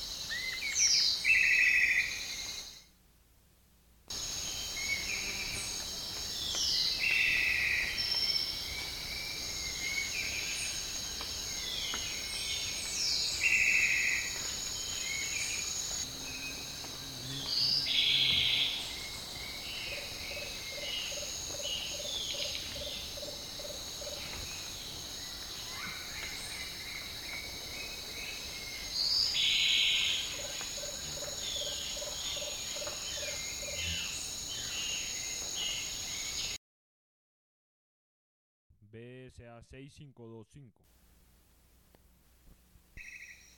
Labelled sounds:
White-breasted Wood Wren (Henicorhina leucosticta)
- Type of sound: song